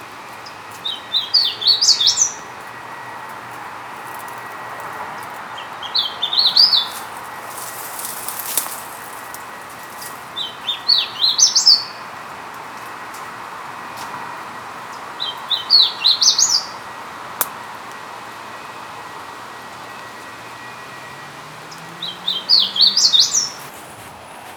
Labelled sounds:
Hooded Warbler (Setophaga citrina)
- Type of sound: song